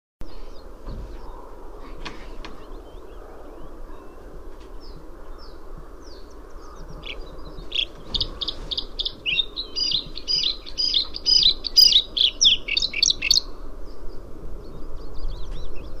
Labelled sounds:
Bluethroat (Luscinia svecica)
- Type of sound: song
- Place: Fokstymyra, Dovre, Oppland, Norway
- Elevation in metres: 1000
- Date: 2006-05-27